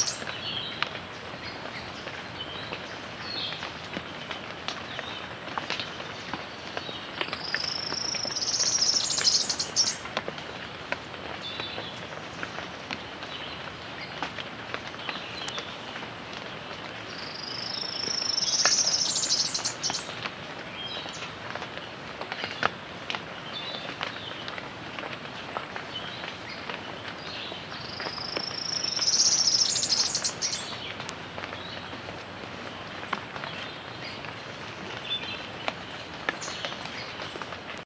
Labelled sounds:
Three-striped Warbler (Basileuterus tristriatus)
- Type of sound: song